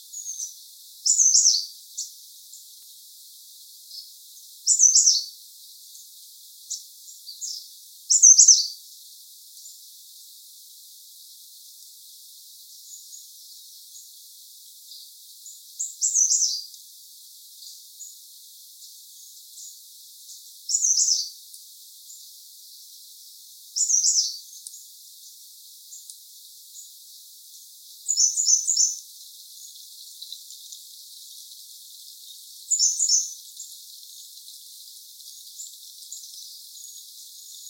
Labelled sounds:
Ashy-throated Warbler (Phylloscopus maculipennis)
- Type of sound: song